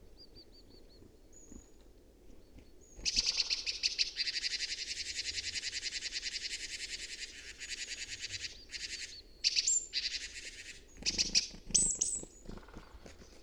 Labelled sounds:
Great Spotted Woodpecker (Dendrocopos major)
- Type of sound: drumming